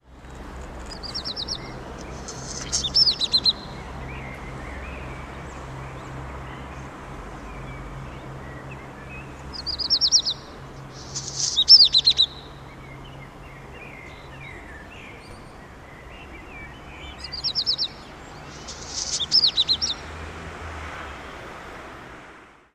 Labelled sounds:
Black Redstart (Phoenicurus ochruros)
- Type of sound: song
- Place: Freiburg Wiehre, Baden-Wurttemberg, Germany
- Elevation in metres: 280
- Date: 2014-05-27 21:00